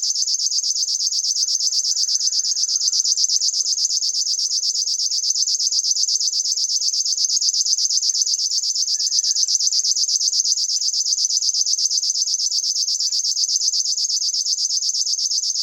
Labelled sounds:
River Warbler (Locustella fluviatilis)
- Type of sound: song